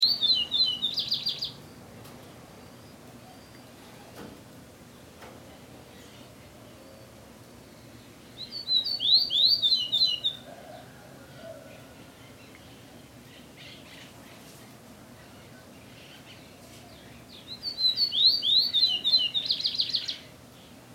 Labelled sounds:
Morelet's Seedeater (Sporophila morelleti)
- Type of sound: song
- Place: Mejicanos, San Salvador, San Salvador, El Salvador
- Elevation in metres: 750
- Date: 2014-05-18 05:30